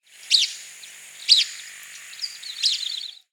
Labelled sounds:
Richard's Pipit (Anthus richardi)
- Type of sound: flight call
- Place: Thaton, Chiang Mai, Thailand
- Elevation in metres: 440
- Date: 2016-03-05 17:00